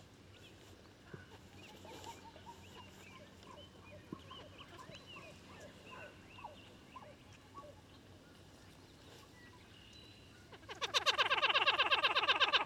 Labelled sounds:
Pied-billed Grebe (Podilymbus podiceps)